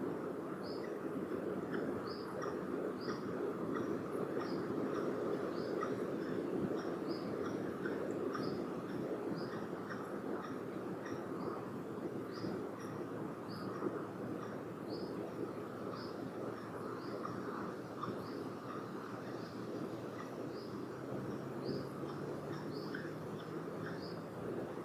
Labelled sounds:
Grey-headed Woodpecker (Picus canus)